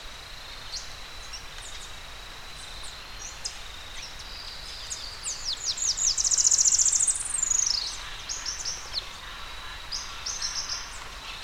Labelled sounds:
Tropical Parula (Setophaga pitiayumi)
- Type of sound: song
- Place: Ubatuba - Pica Pau area, Sao Paulo, Brazil
- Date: 2004-07-25 08:00
- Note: ID certainty 100%. (Archiv. tape 324 side A track 1 seq. A)